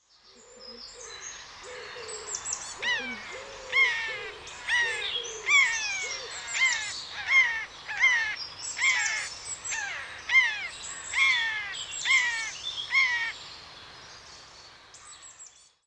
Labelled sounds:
Eurasian Jay (Garrulus glandarius)
- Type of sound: mimicry/imitation
- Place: Plélan-le-Grand, Ille-et-Vilaine, Bretagne, France
- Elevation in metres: 110
- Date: 2021-02-21 12:27
- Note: Tascam DR05 and Dodotronic parabole. Imitation of Buteo buteo